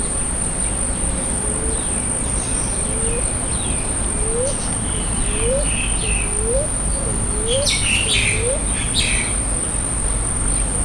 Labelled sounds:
Pacific Emerald Dove (Chalcophaps longirostris)
- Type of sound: song
- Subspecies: sandwichensis
- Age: adult
- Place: Tebakor, Port Vila, Vanuatu
- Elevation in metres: 40
- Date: 2020-11-30 07:45